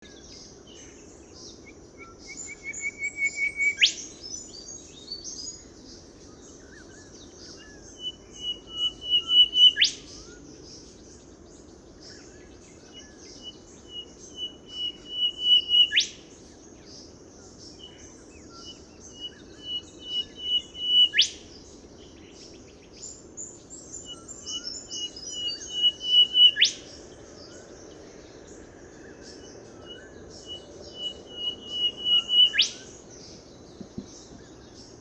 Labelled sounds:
Australian Golden Whistler (Pachycephala pectoralis)
- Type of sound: song
- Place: Noosa Heads, Queensland, Australia
- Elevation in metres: 10
- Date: 2011-10-25 06:00